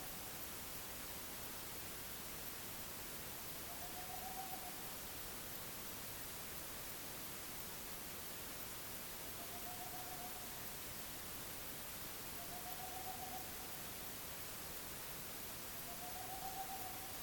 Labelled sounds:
Boreal Owl (Aegolius funereus)